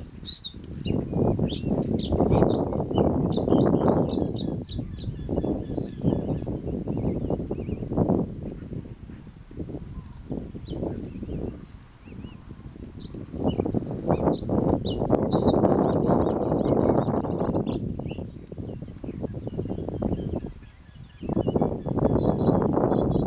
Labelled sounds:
Bluethroat (Luscinia svecica)
- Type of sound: song